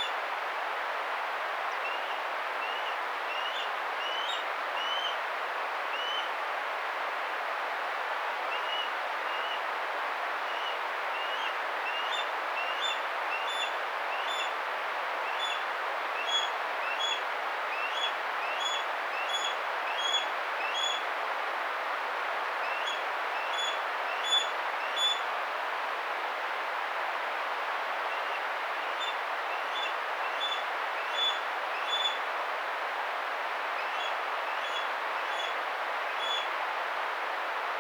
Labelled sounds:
Harris's Hawk (Parabuteo unicinctus)